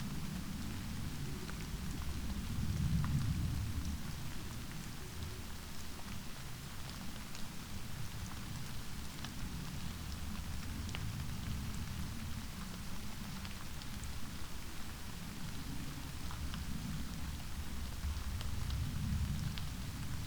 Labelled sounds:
Ural Owl (Strix uralensis)
- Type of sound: song
- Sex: male
- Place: Hälsingland, Sweden
- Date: 2024-03-03 18:26
- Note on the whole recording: SNR -7dB(ISO/ITU) Obs på Artportalen